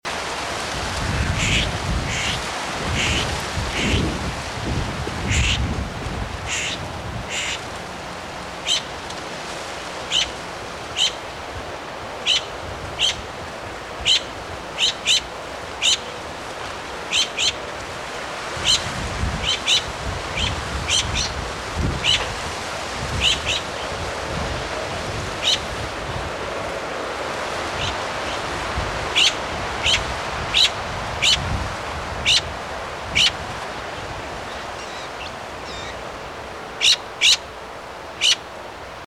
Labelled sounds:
Florida Scrub Jay (Aphelocoma coerulescens)
- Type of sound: call, calls from members of a family group
- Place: Oscar Scherer State Park, Osprey, FL, United States
- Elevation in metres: 3
- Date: 2008-01-16